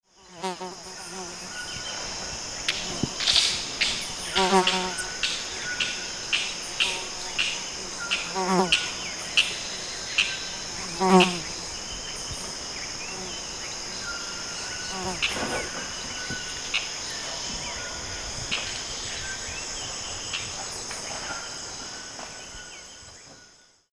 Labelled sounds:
Amazon Kingfisher (Chloroceryle amazona)
- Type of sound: call
- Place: Maripasoula, Grand Inini, French Guiana
- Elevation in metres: 90
- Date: 2011-10-06